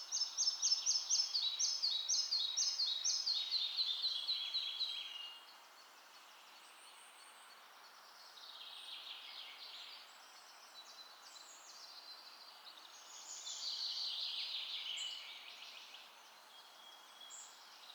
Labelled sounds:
Red-breasted Flycatcher (Ficedula parva)
- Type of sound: song